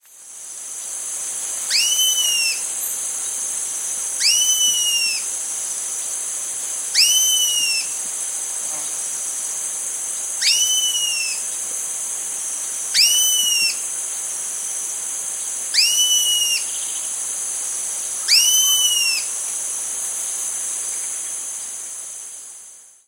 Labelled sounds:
Rusty-margined Flycatcher (Myiozetetes cayanensis)
- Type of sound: call
- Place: Roura, Beauséjour, French Guiana
- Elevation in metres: 110
- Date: 2019-10-28 08:00